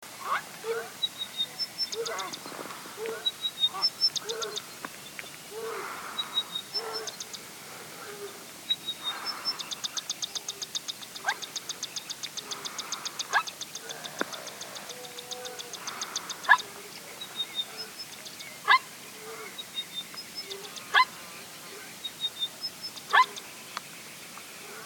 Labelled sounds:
Cloud Cisticola (Cisticola textrix)
- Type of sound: song
- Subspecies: major
- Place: Benfontijn Gamereserve, Lejweleputswa, Free State, South Africa
- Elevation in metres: 1200
- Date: 2013-02-01
- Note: Blue Wildebeest in the background